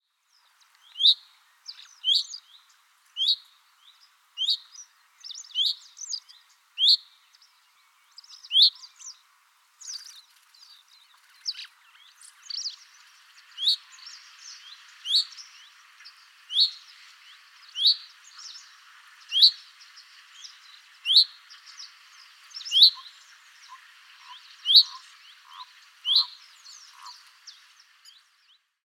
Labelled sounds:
Common Chaffinch (Fringilla coelebs)
- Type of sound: call
- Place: Glivarpa mosse, Simrishamn Municipality, Skåne County, Sweden
- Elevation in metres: 30
- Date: 2024-04-28 20:00